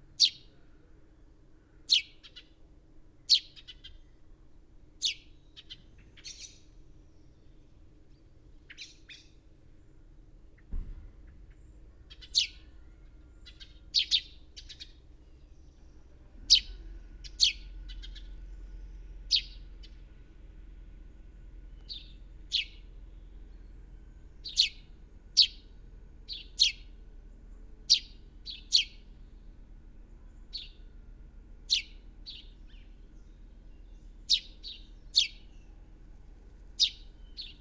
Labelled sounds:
Eurasian Tree Sparrow (Passer montanus)
- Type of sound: call